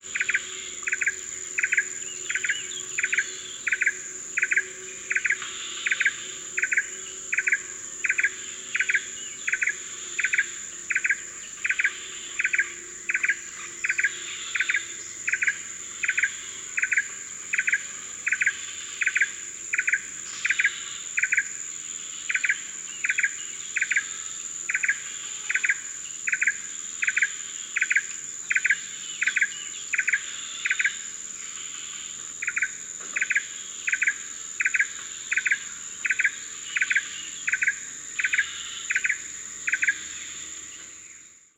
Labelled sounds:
Blue-eared Barbet (Psilopogon duvaucelii)
- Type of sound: song
- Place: Kinamatangan river Billit´s Lodge, Sabah Borneo, Malaysia
- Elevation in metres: 20
- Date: 2013-12-31 14:02